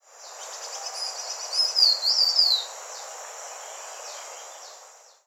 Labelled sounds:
Green Iora (Aegithina viridissima)
- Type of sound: song
- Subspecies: viridissima
- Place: Sarawak; Sri Aman Division, Batang Ai National Park, Lubang Baya field station, Malaysia
- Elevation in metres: 150
- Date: 2017-09-24 09:00
- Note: secondary forest edge Field Number: SWK2017 JRS 11